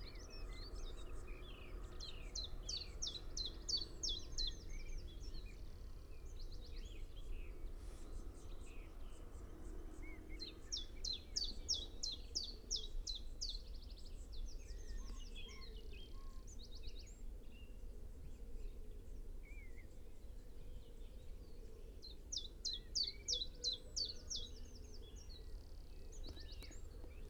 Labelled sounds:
Common Chiffchaff (Phylloscopus collybita)
- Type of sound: song